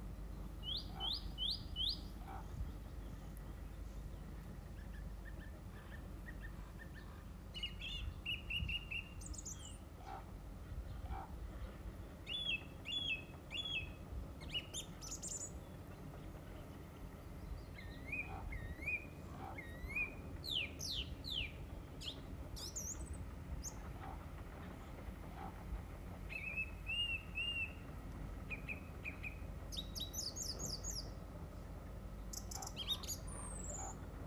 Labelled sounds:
Song Thrush (Turdus philomelos)
- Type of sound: song
- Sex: male
- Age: adult
- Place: Setter, Shetland Islands, Scotland, United Kingdom
- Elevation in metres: 110
- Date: 2023-05-12 09:00
- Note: Song from bird on prominent perch in mixed woodland; Raven in background